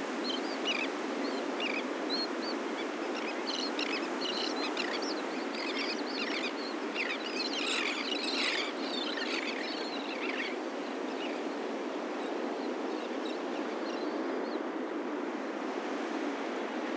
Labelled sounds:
Elegant Tern (Thalasseus elegans)